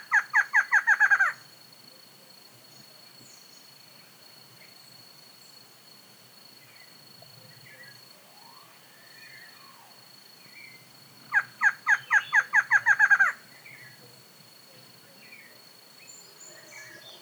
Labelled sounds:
Bar-crested Antshrike (Thamnophilus multistriatus)
- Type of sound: song